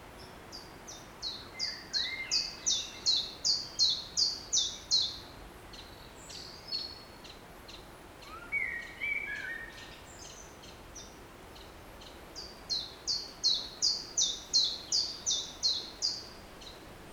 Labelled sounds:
Common Chiffchaff (Phylloscopus collybita)
- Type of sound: song